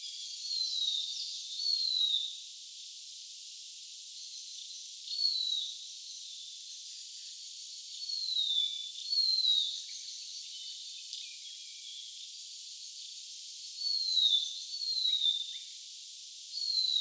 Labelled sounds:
Spot-throat (Modulatrix stictigula)
- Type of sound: call
- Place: Suni camp surroundings, daily trips, Chita Forest, southern Udzungwa Scarp, Tanzania
- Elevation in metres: 1651
- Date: 2019-07-13 11:13